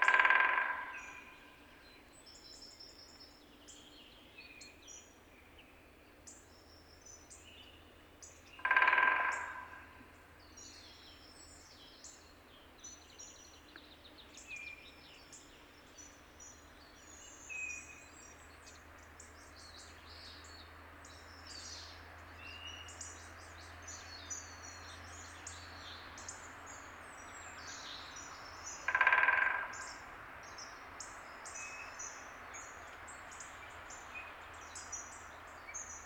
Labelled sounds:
Great Spotted Woodpecker (Dendrocopos major)
- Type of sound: drumming